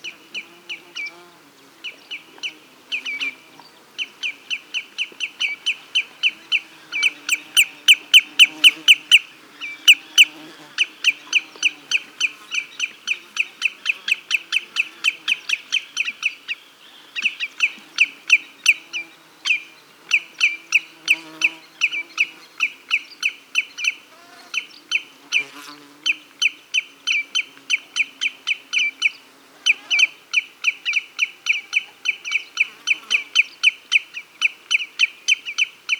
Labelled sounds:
Common Greenshank (Tringa nebularia)
- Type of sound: call
- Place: Gorod Yakutsk, Sakha (Yakutiya) Republits, Russian Federation
- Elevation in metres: 160
- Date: 2017-07-02 14:30